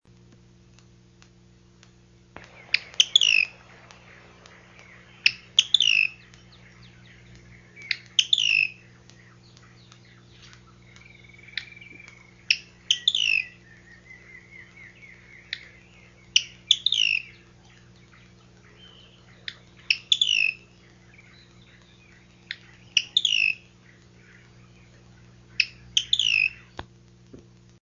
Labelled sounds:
Pearly-vented Tody-Tyrant (Hemitriccus margaritaceiventer)
- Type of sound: song
- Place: Araripe National Forest, Crato, Ceará State, Brazil
- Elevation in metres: 700
- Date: 2005-12-06
- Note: tips tags Log in - Register Switch branch: AMERICAS - ASIA - AFRICA - EUROPE - AUSTRALASIA - WORLD XC6341 :: Pearly-vented Tody-Tyrant (Hemitriccus margaritaceiventer) Recording data Recordist Weber Girão Date 2005-12-06 Time ? CountryBrazil Location Araripe National Forest, Crato, Ceará State Longitude W39.35'0" Latitude S7.15'0" Elevation 700 m Backgroundnone Play recording link to sound file embed this recording Recording quality (A is best, E is worst): A B C D E MP3 file properties Length 27.8 (s) Sampling rate 22050 (Hz) Bitrate of mp3 64000 (bps) Remarks by recordist Sound characteristics Typesong Volume level Speed level Pitch both Length >10(s) Number of notes 7-20 Variable no React Discuss this recording